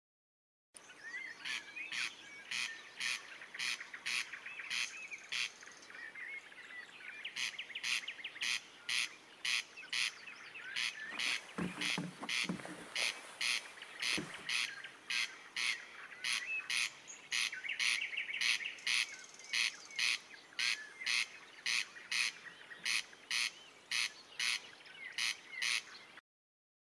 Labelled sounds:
Corn Crake (Crex crex)
- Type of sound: song
- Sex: male
- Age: adult
- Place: Barwik, Biebrza NP, Gmina Trzcianne (near Budy), moniecki, podlaskie, Poland
- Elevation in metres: 100
- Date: 2021-05-17 19:00